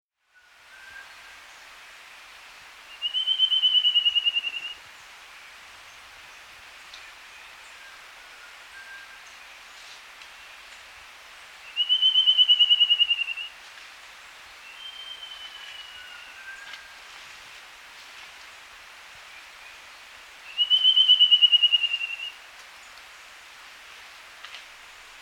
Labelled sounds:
Slaty-crowned Antpitta (Grallaricula nana)
- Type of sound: song
- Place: R.N. Rio Blanco, Caldas, Colombia
- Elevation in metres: 2600
- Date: 2009-12-29 15:30